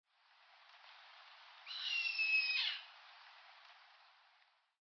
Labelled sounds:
Yellow-headed Caracara (Milvago chimachima)
- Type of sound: call
- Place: Fort San Lorenzo, Colon, Panama
- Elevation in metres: 20
- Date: 2008-03-02 15:00